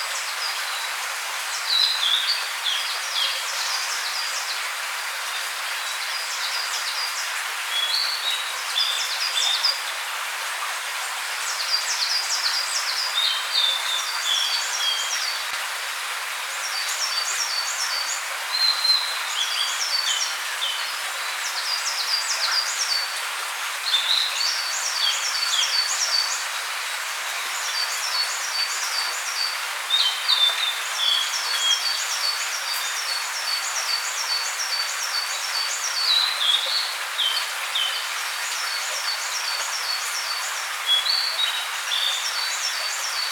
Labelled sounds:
Blue-and-white Flycatcher (Cyanoptila cyanomelana)
- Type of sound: song